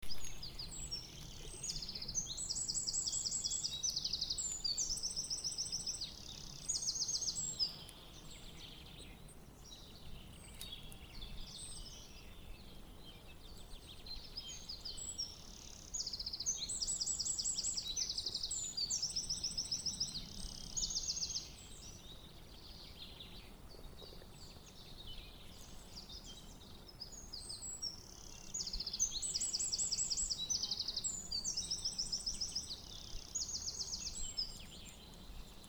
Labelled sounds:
Eurasian Wren (Troglodytes troglodytes)
- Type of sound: song
- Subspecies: troglodytes
- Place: Gex, Ain, France
- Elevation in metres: 1400
- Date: 2007-06-13